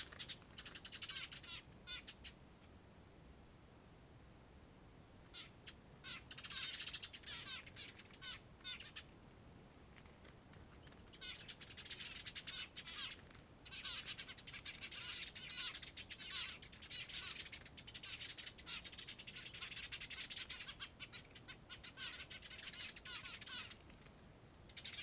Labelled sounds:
Eurasian Tree Sparrow (Passer montanus)